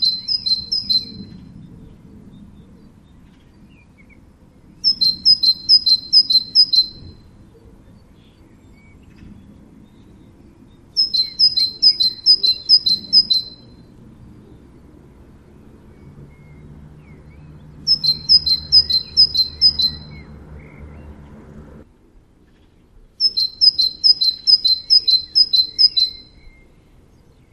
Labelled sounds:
Great Tit (Parus major)
- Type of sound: song